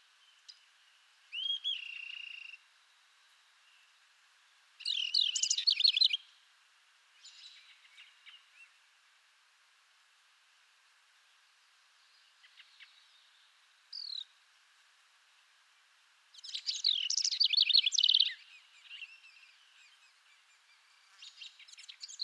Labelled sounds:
House Wren (Troglodytes aedon)